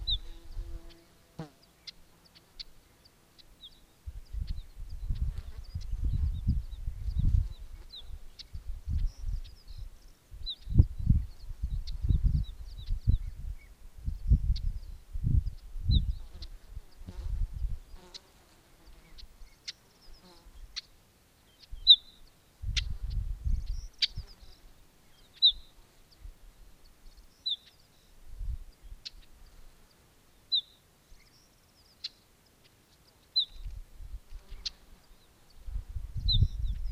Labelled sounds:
White-throated Bush Chat (Saxicola insignis)
- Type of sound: alarm call